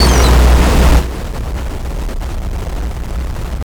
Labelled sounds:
Streaked Shearwater (Calonectris leucomelas)
- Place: 北三外海, Taiwan
- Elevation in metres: -150
- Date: 2024-03-03 12:15